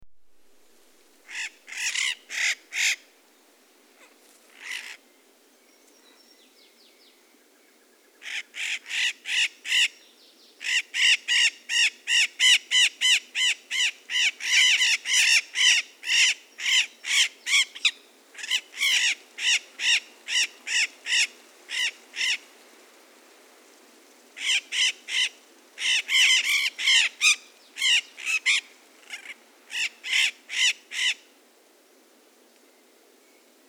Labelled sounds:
Blue-winged Macaw (Primolius maracana)
- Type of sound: call, song
- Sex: female, male
- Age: adult
- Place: Vitória da Conquista, Bahia, Brazil
- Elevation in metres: 900
- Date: 2022-09-30 09:15